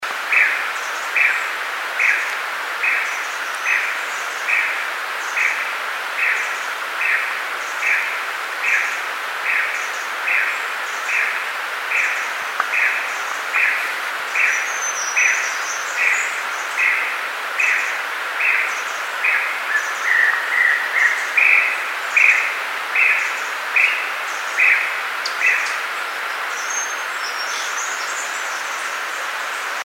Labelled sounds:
Tawny-breasted Tinamou (Nothocercus julius)
- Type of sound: song
- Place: Betania trail, Parque Nacional El Tamá, Táchira, Venezuela
- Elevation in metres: 2700
- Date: 2006-08-12 14:45